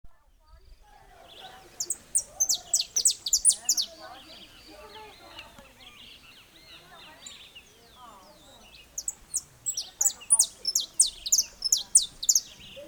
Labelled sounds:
Saffron Finch (Sicalis flaveola)
- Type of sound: call
- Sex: female
- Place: Nova Veneza, Santa Catarina, Brazil
- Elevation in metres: 90
- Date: 2012-11-04 16:30